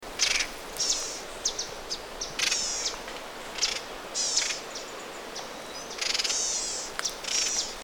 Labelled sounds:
Streak-backed Oriole (Icterus pustulatus)
- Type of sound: call
- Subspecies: formosus
- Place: Route 190 between San Pedro Tapanatepec and Tonalaa, Oaxaca, Mexico
- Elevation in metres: 380
- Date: 2015-03-23 11:35